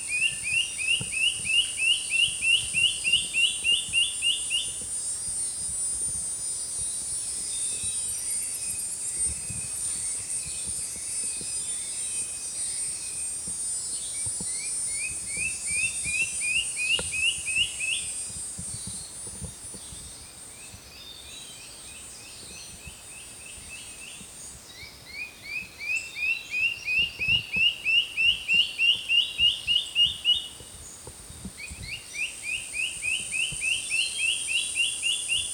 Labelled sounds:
Wing-banded Antbird (Myrmornis torquata)
- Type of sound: call
- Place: Cerro Musun, Nicaragua
- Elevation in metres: 985
- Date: 2011-03-28
- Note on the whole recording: obviously widespread between 950 and 1150 m asl; 9 territories heard/seen at 5 locations on way down; count together with Liliana Chavarría, Georges Duriaux and Rob Batchelder